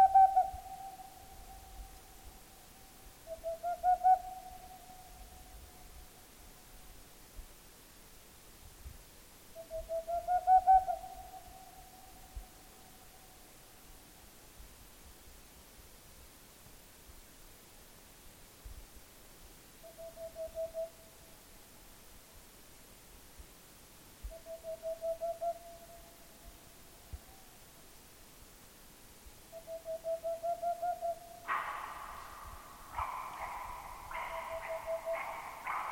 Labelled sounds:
Boreal Owl (Aegolius funereus)
- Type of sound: song